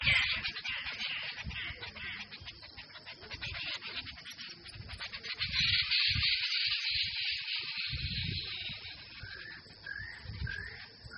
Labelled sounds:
Arrow-marked Babbler (Turdoides jardineii)
- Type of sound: call, song
- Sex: female, male
- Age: adult
- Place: Tarangire safari lodge, Tarangire Np, Tanzania
- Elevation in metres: 1100
- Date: 2023-12-01 18:29
- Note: a family group chatterring after playback